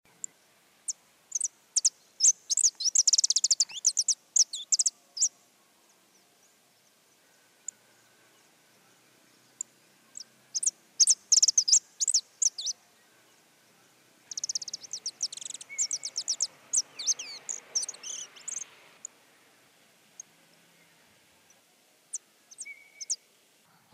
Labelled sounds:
Saffron Finch (Sicalis flaveola)
- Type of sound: song
- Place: Valle Sanches, Santa Cruz de la Sierra, Santa Cruz, Bolivia
- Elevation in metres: 390
- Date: 2021-02-16 15:00
- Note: DCB 820-5